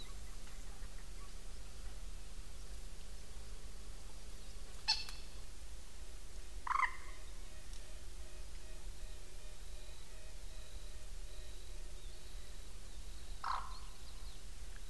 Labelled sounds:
Common Moorhen (Gallinula chloropus)
- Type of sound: call